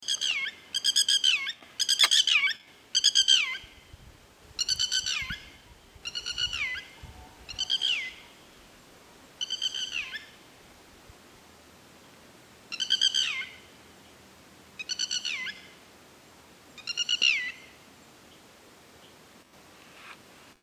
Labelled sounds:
Red-wattled Lapwing (Vanellus indicus)
- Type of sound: alarm call, call
- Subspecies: indicus
- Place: Edorem, North Goa, Goa, India
- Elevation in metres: 800
- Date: 2014-06-06 10:30
- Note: Was the recording modified significantly? No Habitat: Table top, grassland ecosystem. Behavior: Two individuals, male and female nesting. Aggressively defending the entire area